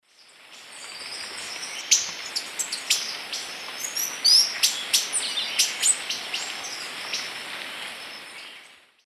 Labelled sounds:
White-winged Tanager (Piranga leucoptera)
- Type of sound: call
- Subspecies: ardens
- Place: Pichincha: Mindo area, Ecuador
- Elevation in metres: 1200
- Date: 1999-05-12